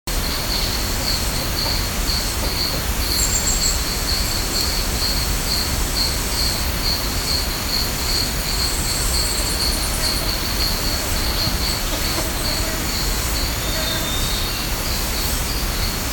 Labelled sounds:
Madagascar Blue Pigeon (Alectroenas madagascariensis)
- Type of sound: song
- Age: adult
- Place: Vohiparara Section, Ranomafana National Park, Madagascar
- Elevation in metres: 1100
- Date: 2021-01-13 09:40
- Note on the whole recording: Vocally a little-known species. This is the primary vocalization of the species; a very quiet grunting that is easily missed. I also heard a rising, growling call once from these birds, but unfortunately did not manage to record it. Recorded with an iPhone 6s